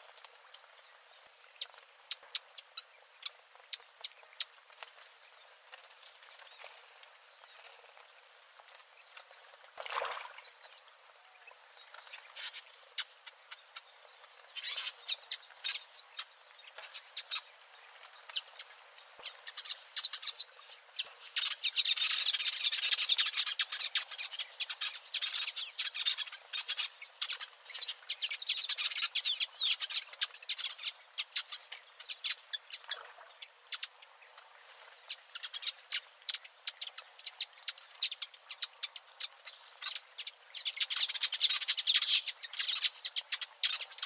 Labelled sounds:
Black-headed Weaver (Ploceus melanocephalus)